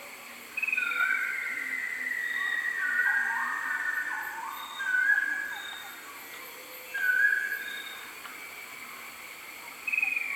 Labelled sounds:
Red-breasted Paradise Kingfisher (Tanysiptera nympha)
- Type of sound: song